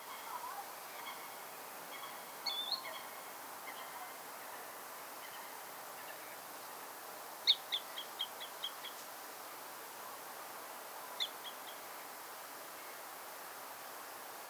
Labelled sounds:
Green Sandpiper (Tringa ochropus)
- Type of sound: aberrant, flight call
- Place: Ida Gerhard, Netherlands
- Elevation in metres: 10
- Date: 2022-08-30 06:46